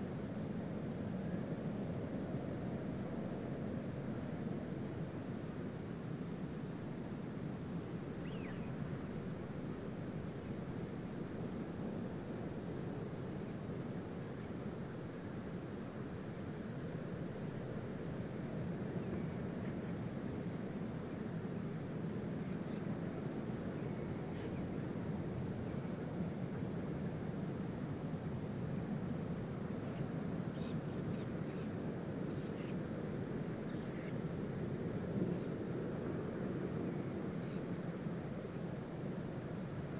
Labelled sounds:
Redwing (Turdus iliacus)
- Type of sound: nocturnal flight call